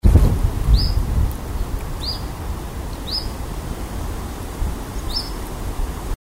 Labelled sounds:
Common Chiffchaff (Phylloscopus collybita)
- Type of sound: call
- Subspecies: collybita
- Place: RSPB Fowlmere nature reserve, United Kingdom
- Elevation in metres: 50
- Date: 2011-04-06